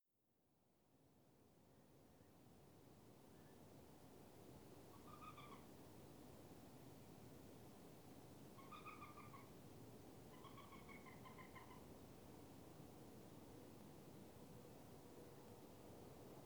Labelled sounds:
Common Moorhen (Gallinula chloropus)
- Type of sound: flight call
- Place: Arnhem, Arnhem, Gelderland, Netherlands
- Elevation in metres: 10
- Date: 2017-03-28 01:04